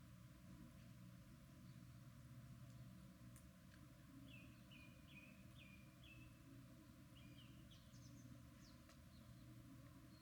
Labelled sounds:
Song Thrush (Turdus philomelos)